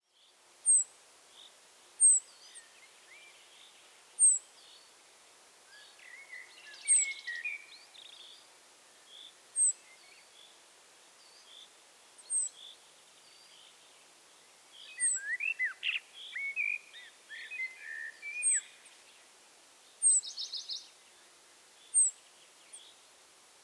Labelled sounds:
Rock Bunting (Emberiza cia)
- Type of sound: alarm call
- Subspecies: cia
- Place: Saint-Vallier-de-Thiey, Alpes-Maritimes, Provence-Alpes-Côte d'Azur, France
- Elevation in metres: 1000
- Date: 2016-05-26 20:45